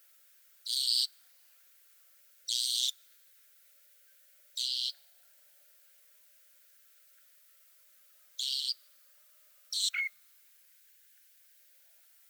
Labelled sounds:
Loggerhead Shrike (Lanius ludovicianus)
- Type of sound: song